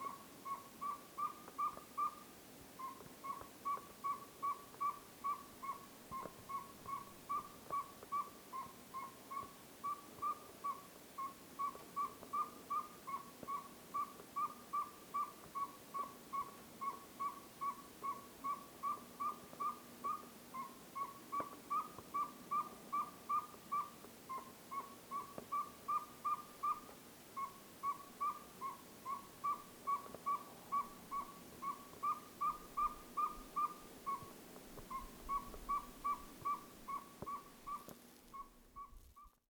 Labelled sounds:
Northern Saw-whet Owl (Aegolius acadicus)
- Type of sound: song